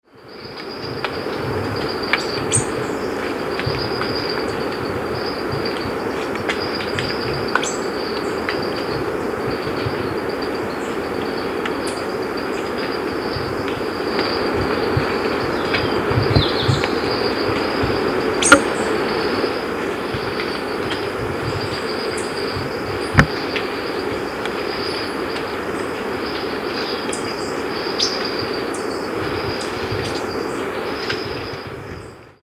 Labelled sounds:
Bay-headed Tanager (Tangara gyrola)
- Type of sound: call
- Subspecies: catharinae
- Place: Morona-Santiago: between Macas and General Proaño, Ecuador
- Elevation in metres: 1200
- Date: 1997-03-16 11:10